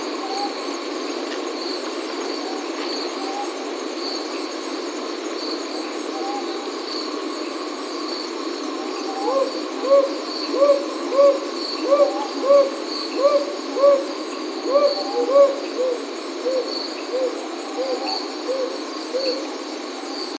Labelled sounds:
Northern Boobook (Ninox japonica)
- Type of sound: song